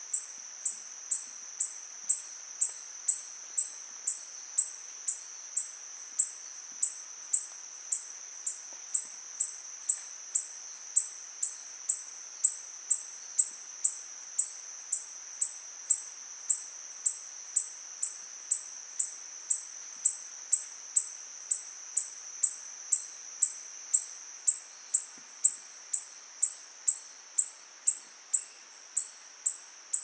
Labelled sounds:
Tawny-bellied Hermit (Phaethornis syrmatophorus)
- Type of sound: lekking